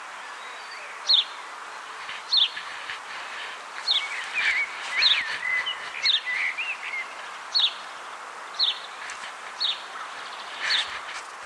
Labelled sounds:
House Sparrow (Passer domesticus)
- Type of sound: call
- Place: Hägendorf, Olten, Canton of Solothurn, Switzerland
- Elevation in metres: 500
- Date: 2015-04-09 18:58